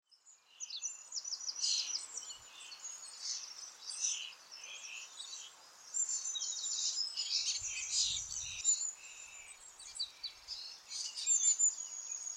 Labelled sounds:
Spotless Starling (Sturnus unicolor)
- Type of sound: call, flight call, song
- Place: Pinhal da Gelfa (near Vila Praia de Âncora), Caminha, Viana do Castelo, Portugal
- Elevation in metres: 10
- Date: 2023-06-08 12:16